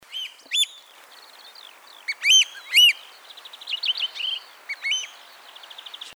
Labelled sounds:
South Island Oystercatcher (Haematopus finschi)
- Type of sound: flight call
- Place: Christchurch, Christchurch City, Canterbury, New Zealand
- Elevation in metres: 0
- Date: 2014-12-08 10:00
- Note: A flock of seven flying over from nearby estuary